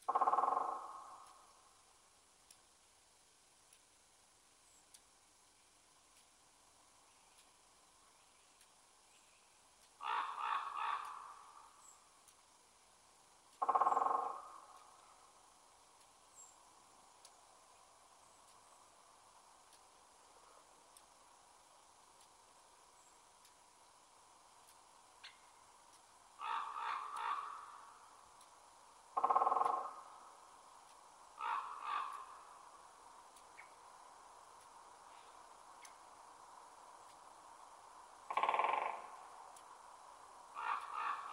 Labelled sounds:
Great Spotted Woodpecker (Dendrocopos major)